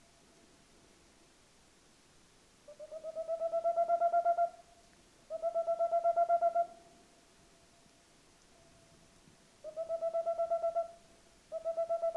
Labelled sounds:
Boreal Owl (Aegolius funereus)
- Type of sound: song